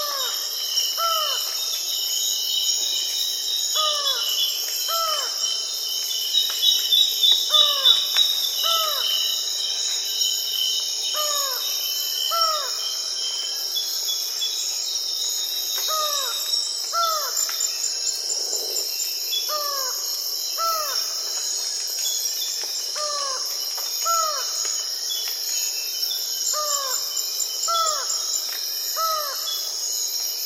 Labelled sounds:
Lined Forest Falcon (Micrastur gilvicollis)
- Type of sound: song